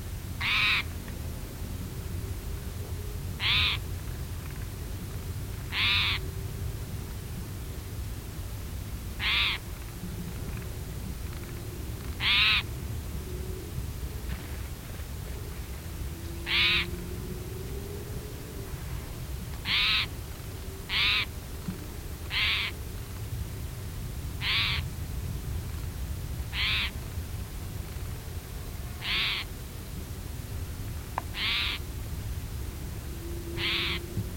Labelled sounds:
Spotted Towhee (Pipilo maculatus)
- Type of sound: call